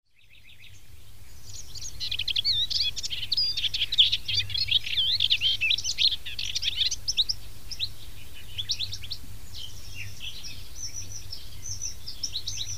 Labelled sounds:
Melodious Warbler (Hippolais polyglotta)
- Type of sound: song
- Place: El Rocio, Huelva, Andalusia, Spain
- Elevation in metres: 10
- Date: 2006-04-21